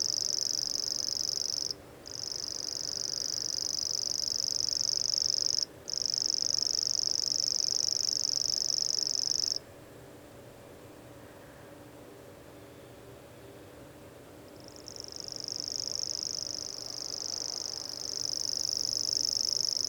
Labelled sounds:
Common Grasshopper Warbler (Locustella naevia)
- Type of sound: song